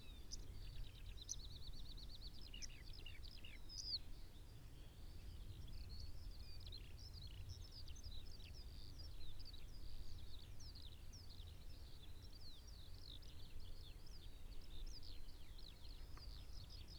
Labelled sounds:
Eurasian Skylark (Alauda arvensis)
- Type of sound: song
- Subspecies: arvensis
- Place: Ryedale District (near West Lutton), North Yorkshire, England, United Kingdom
- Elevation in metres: 100
- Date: 2022-06-01 07:25